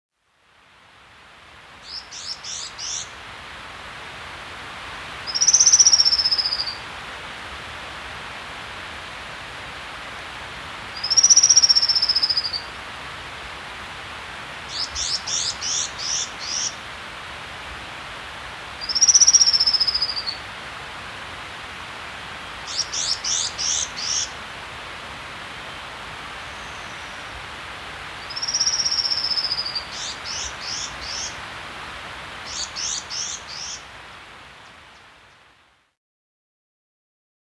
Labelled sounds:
Foothill Stipplethroat (Epinecrophylla spodionota)
- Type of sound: call, song
- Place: Yanachaga Chemillen, Peru
- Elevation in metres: 1000
- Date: 2006-07-13
- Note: score for song